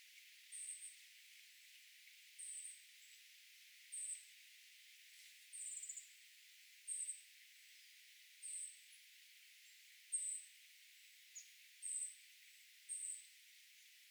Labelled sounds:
Ferruginous Flycatcher (Muscicapa ferruginea)
- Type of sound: call